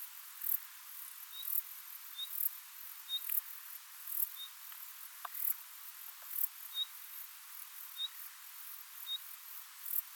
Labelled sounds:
Common Nightingale (Luscinia megarhynchos)
- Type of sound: alarm call, call
- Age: adult
- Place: Ger, Pyrénées-Atlantiques, Aquitaine, France
- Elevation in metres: 420
- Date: 2016-08-21 08:00